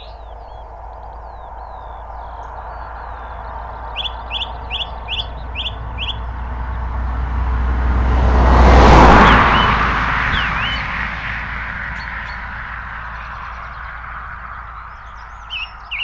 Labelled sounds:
Song Thrush (Turdus philomelos)
- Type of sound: song